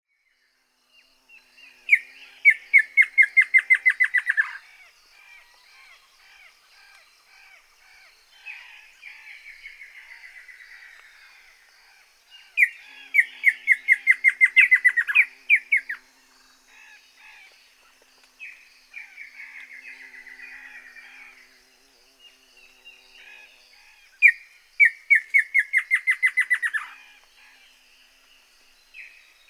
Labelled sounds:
White-lined Antbird (Myrmoborus lophotes)
- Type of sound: canto
- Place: Ramal do Noca, Brazil
- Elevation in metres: 200
- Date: 2018-07-18 08:30